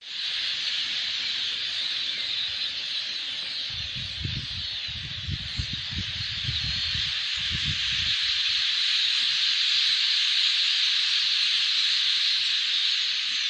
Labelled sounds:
Red-billed Quelea (Quelea quelea)
- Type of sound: song
- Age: adult
- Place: kilima safari camp, amboseli, Kenya
- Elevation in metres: 1100
- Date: 2020-11-06 13:22
- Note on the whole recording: hundreds of birds on top of acacia trees singing